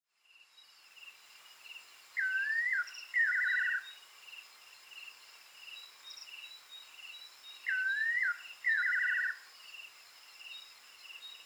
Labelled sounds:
Black-shouldered Nightjar (Caprimulgus nigriscapularis)
- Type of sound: song
- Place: Queen Elizabeth National Park, Bushenyi, Western Region, Uganda
- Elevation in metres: 950
- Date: 2015-03-03 01:31
- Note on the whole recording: Same individual as in XC252069. Habitat: shrubland